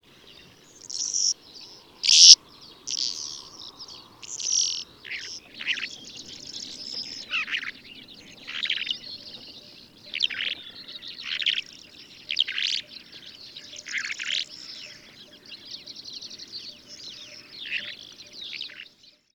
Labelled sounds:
Calandra Lark (Melanocorypha calandra)
- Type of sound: call
- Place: Trujillo, Cáceres, Extremadura, Spain
- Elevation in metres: 500
- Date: 2013-04-04 18:07